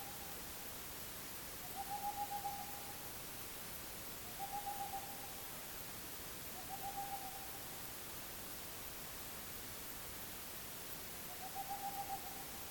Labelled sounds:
Boreal Owl (Aegolius funereus)
- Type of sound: song